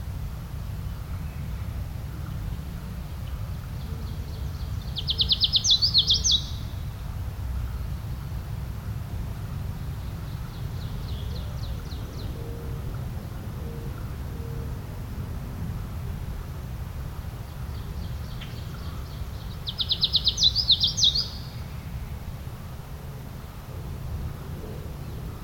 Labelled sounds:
Common Yellowthroat (Geothlypis trichas)